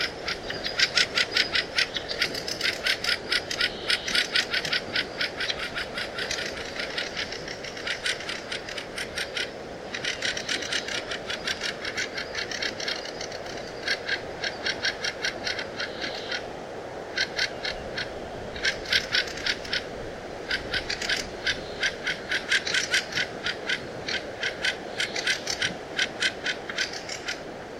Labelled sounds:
Fieldfare (Turdus pilaris)
- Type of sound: alarm call, flight call
- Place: Dividal, Målselv, Troms, Norway
- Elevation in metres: 420
- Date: 2014-06-22 08:00
- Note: Nesting colony